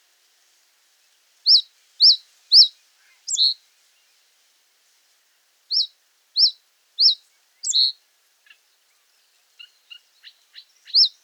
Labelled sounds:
Common Reed Bunting (Emberiza schoeniclus)
- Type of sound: song
- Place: Vorpommern-Greifswald (near Mesekenhagen), Mecklenburg-Vorpommern, Germany
- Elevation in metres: 0
- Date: 2021-06-14 21:10
- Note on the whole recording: bird sat in the reed, about 15m away; Tascam DR-100 MKiii + 40cm parabola; wav: 48 kHz 24 bit; 53s; mp3: 320 kbps; HP 800Hz 12dB; 53s